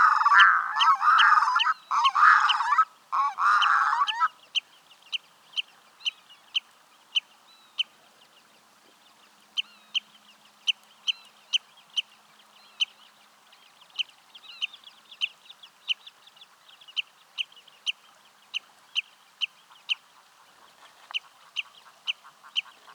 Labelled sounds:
Red-throated Loon (Gavia stellata)